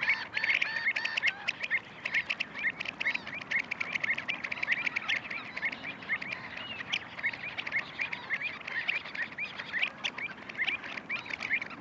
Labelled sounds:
Pied Avocet (Recurvirostra avosetta)
- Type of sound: arguing over territory